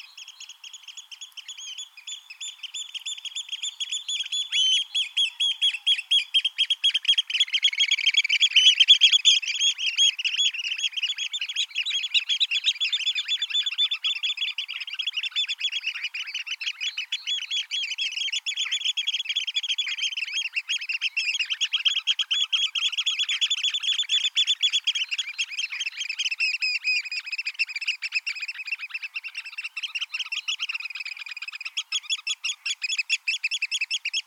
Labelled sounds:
Eurasian Oystercatcher (Haematopus ostralegus)